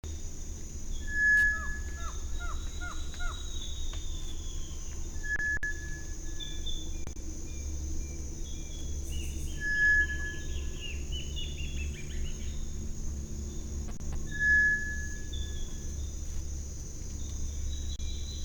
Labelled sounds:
Cinereous Tinamou (Crypturellus cinereus)
- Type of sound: song
- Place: Ariquemes, Rondônia. 25km north of town, Brazil
- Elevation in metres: 110
- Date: 2003-04-01 07:00
- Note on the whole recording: terra firme forest fragment